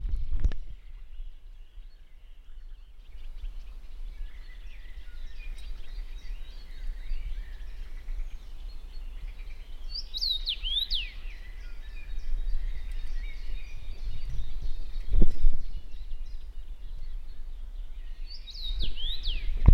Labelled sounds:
Common Rosefinch (Carpodacus erythrinus)
- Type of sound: song
- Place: Gmina Żmigród (near Żmigród), Powiat trzebnicki, Województwo dolnośląskie, Poland
- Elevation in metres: 90
- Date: 2017-05-17 17:30